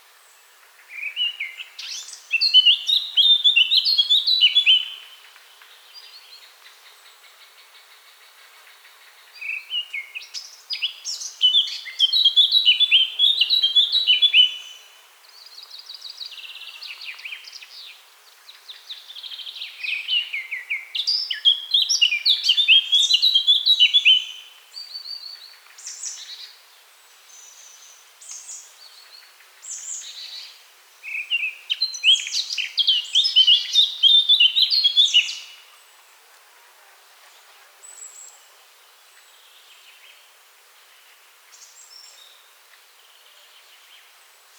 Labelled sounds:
Eurasian Blackcap (Sylvia atricapilla)
- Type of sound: song